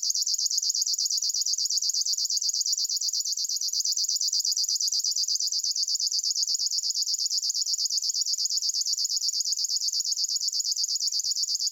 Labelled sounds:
River Warbler (Locustella fluviatilis)
- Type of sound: song